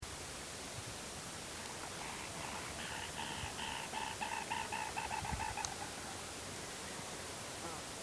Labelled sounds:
Black Rail (Laterallus jamaicensis)
- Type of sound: call
- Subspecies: tuerosi
- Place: Ondores, Junin, Peru
- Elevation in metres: 4100
- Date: 2013-10-22 13:00